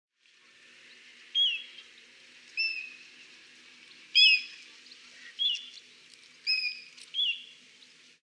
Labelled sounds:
European Golden Plover (Pluvialis apricaria)